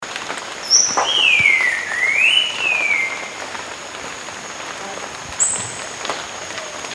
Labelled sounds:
Red-and-black Grosbeak (Periporphyrus erythromelas)
- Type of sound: song
- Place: Atta Canopy Walkway Lodge, Guyana
- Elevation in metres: 90
- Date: 2014-01-30 07:00